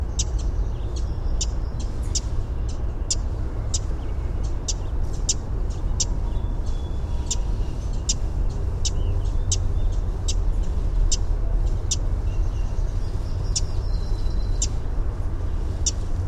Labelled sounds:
Wilson's Warbler (Cardellina pusilla)
- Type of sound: call
- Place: La cantera Oriental REPSA CU Mexico DF, Mexico
- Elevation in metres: 2300
- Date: 2016-03-15 07:30